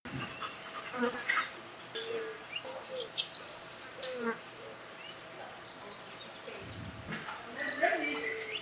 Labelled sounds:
Cattle Tyrant (Machetornis rixosa)
- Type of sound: song
- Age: adult
- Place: Reserva do Setor Sítio de Recreio Caraíbas-Goiânia, Goiás, Brazil
- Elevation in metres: 750
- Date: 2020-02-19 16:23